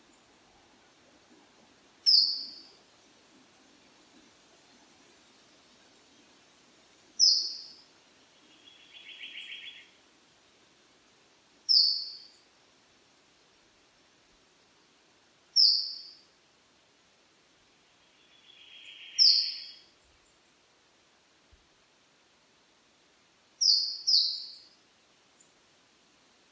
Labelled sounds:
Rufous Scrubbird (Atrichornis rufescens)
- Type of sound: alarm call